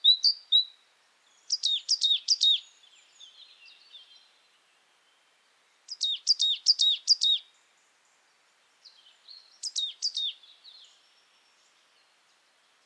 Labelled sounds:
Great Tit (Parus major)
- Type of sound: song